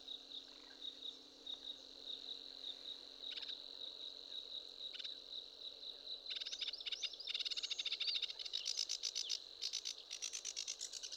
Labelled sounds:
Sedge Warbler (Acrocephalus schoenobaenus)